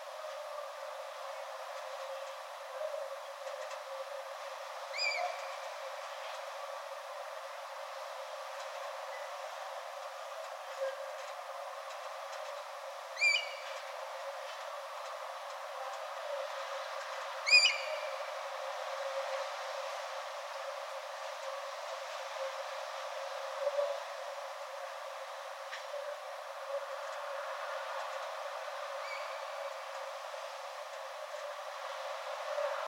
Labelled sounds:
Eurasian Stone-curlew (Burhinus oedicnemus)
- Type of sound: nocturnal flight call